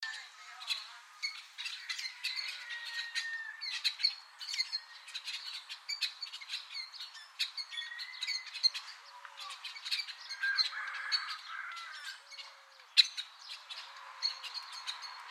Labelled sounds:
Yellow-shouldered Blackbird (Agelaius xanthomus)
- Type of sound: call
- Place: Lajas, Parguera, Lajas, Puerto Rico
- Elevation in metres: 20
- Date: 2016-03-12 14:00